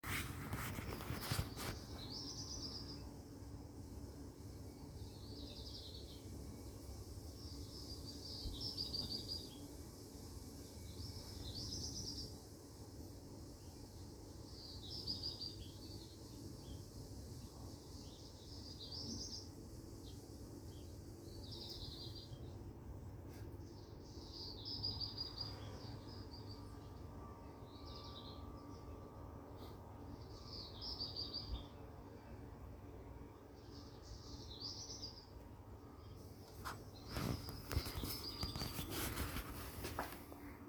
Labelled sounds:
Black Redstart (Phoenicurus ochruros)
- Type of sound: song
- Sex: male
- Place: Villnöß, Autonome Provinz Bozen - Südtirol, Trentino-Alto Adige, Italy
- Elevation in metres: 1300
- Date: 2023-09-16 11:30